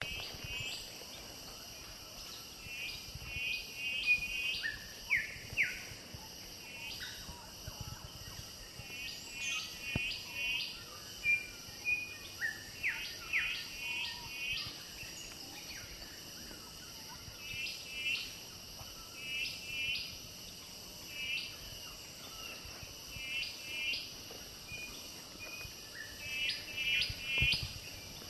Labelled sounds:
Frilled Monarch (Arses telescopthalmus)
- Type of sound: call
- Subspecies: henkei
- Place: Varirata National Park, National Capital District, Papua New Guinea
- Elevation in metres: 850
- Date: 2014-10-06 08:00